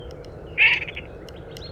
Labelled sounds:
Baillon's Crake (Zapornia pusilla)
- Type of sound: call
- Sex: male
- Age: adult
- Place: La Garde, Var, Provence-Alpes-Côte d'Azur, France
- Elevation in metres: 20
- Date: 2021-04-20 07:02